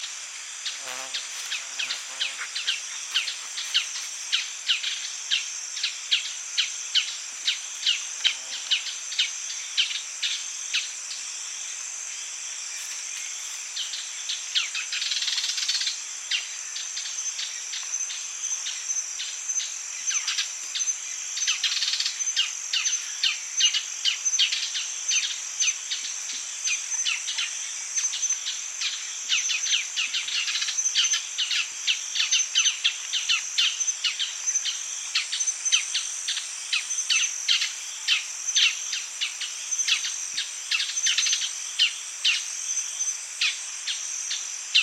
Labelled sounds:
Coraya Wren (Pheugopedius coraya)
- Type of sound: alarm call
- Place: Roura, Montagne des Chevaux, French Guiana
- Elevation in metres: 110
- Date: 2018-02-13 18:00